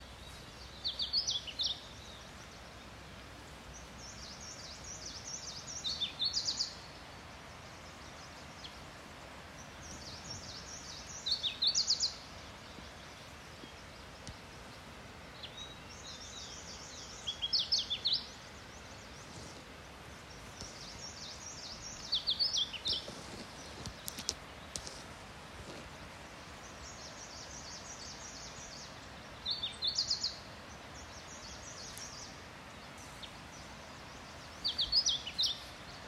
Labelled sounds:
Bianchi's Warbler (Phylloscopus valentini)
- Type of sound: song
- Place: Yudai Road (general area), Dali, Yunnan, China
- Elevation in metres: 2600
- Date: 2022-05-09 12:24